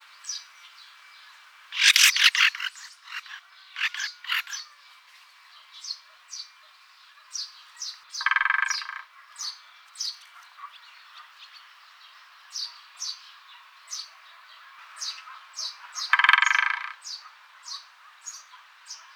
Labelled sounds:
Syrian Woodpecker (Dendrocopos syriacus)
- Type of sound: call, drumming
- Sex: female, male
- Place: Tulcea, Municipiul Tulcea, Județul Tulcea, Romania
- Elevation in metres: 20
- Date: 2014-06-20 07:00
- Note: One pair of Syrian Woodpecker is perched on a deciduous tree and answers to playback stimulation